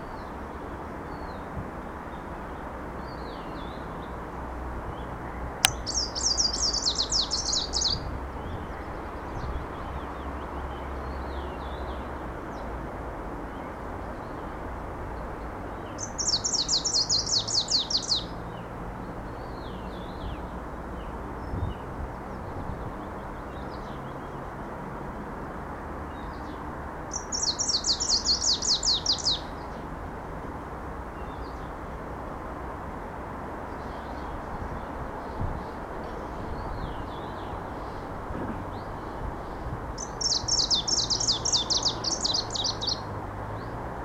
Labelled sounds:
Greenish Warbler (Phylloscopus trochiloides)
- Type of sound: song